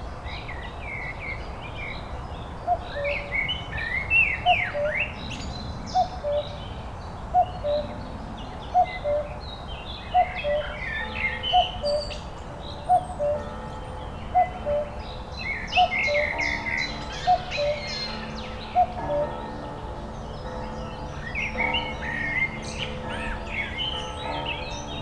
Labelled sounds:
Common Cuckoo (Cuculus canorus)
- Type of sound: song